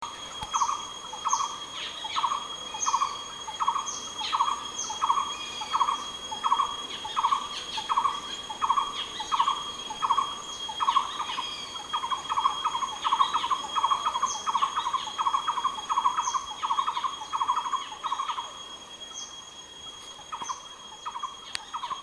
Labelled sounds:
Blue-throated Barbet (Psilopogon asiaticus)
- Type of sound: song
- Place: Putao, Kachin, Myanmar
- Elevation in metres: 950
- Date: 2014-11-26 08:00